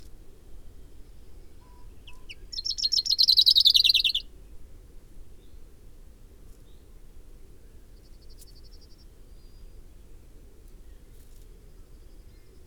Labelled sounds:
Common Chaffinch (Fringilla coelebs)
- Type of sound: song
- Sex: male
- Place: Ryedale District (near West Lutton), North Yorkshire, England, United Kingdom
- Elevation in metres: 100
- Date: 2012-03-30 06:31